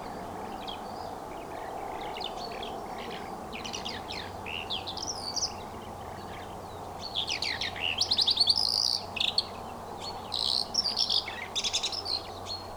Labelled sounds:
Eurasian Skylark (Alauda arvensis)
- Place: Hov, Uppsala, Uppsala län, Sweden
- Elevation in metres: 30
- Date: 2023-04-03 10:48